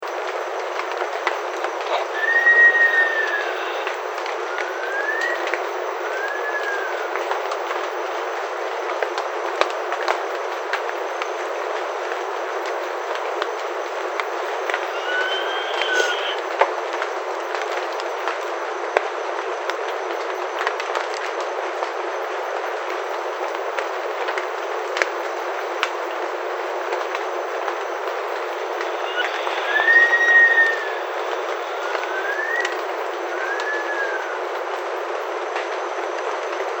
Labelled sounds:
Barred Puffbird (Nystalus radiatus)
- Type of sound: song
- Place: Distrito Metropolitano de Quito, Pichincha, Ecuador
- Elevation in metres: 1900
- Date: 2014-07-08 07:30